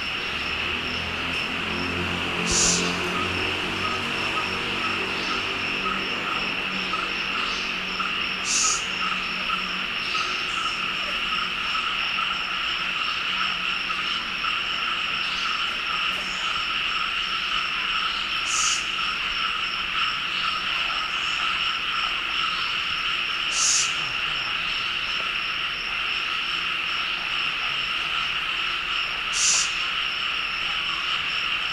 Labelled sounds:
Collared Scops Owl (Otus lettia)